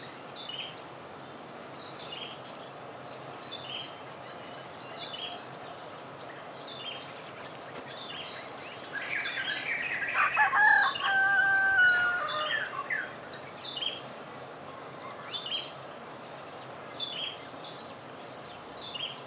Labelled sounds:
Orange-bellied Flowerpecker (Dicaeum trigonostigma)
- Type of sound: song